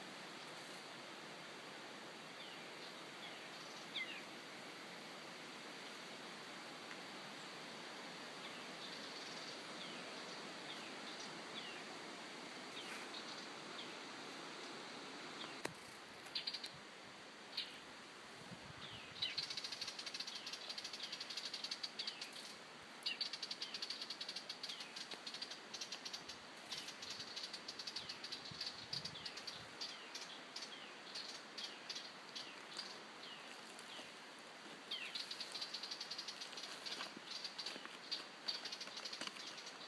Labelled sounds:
Moustached Wren (Pheugopedius genibarbis)
- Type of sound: call